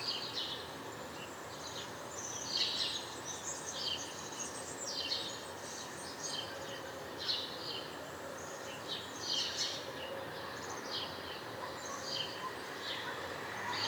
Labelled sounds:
European Serin (Serinus serinus)
- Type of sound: song